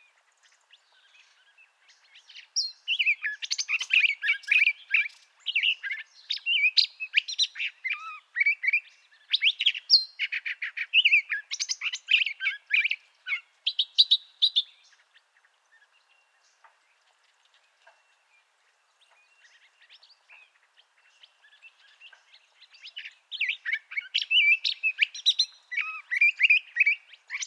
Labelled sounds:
Curve-billed Thrasher (Toxostoma curvirostre)
- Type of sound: song